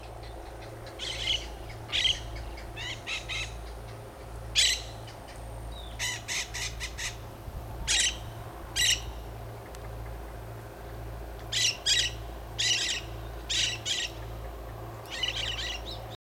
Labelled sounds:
Pacific Parakeet (Psittacara strenuus)
- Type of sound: call
- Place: Santa Cruz, Marcovia, Honduras
- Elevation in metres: 10
- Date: 2013-05-19 14:00